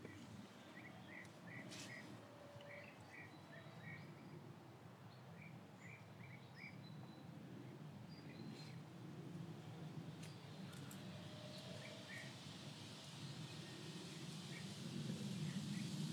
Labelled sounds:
European Bee-eater (Merops apiaster)
- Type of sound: call
- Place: Bobingen / Schwettinger -in Bayern, Germany
- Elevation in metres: 516
- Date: 2022-09-02